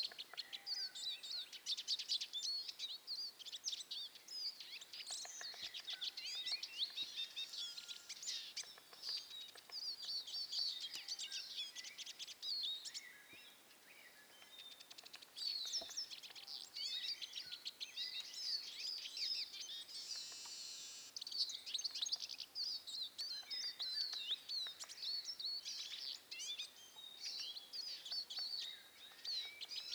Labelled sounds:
Eurasian Siskin (Spinus spinus)